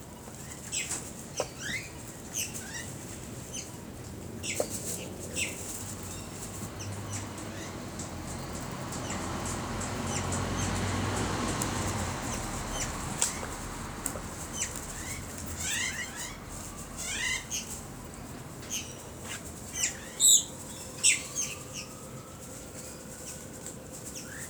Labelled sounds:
Australian White Ibis (Threskiornis molucca)
- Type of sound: call